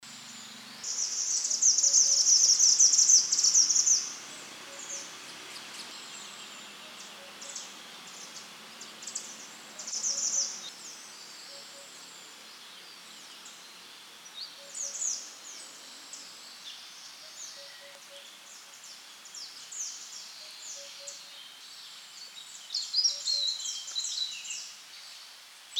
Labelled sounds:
Sunda Minivet (Pericrocotus miniatus)
- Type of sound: call
- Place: Mt Ijen access road, Kabupaten Banyuwangi, Jawa Timur, Indonesia
- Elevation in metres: 1500
- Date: 2019-02-21 07:15